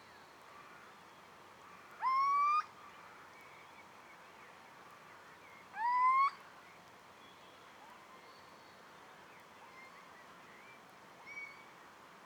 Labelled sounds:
Little Owl (Athene noctua)
- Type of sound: song